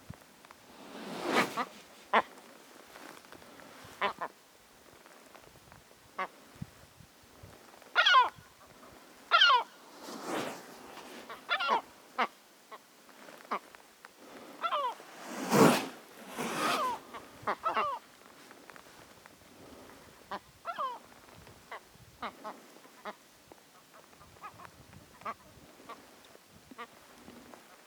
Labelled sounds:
Great Skua (Stercorarius skua)
- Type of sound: alarm call